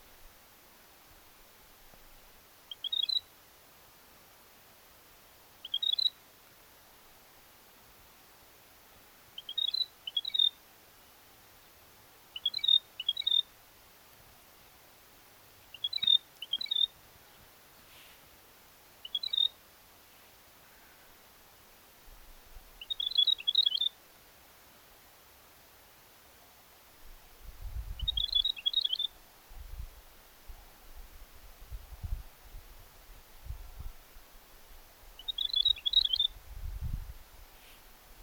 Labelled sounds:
Large-billed Lark (Galerida magnirostris)
- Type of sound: call